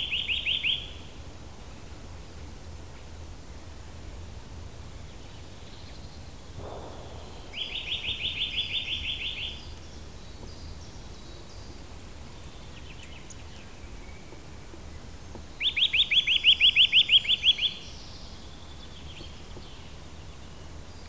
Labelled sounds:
Eurasian Nuthatch (Sitta europaea)
- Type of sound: song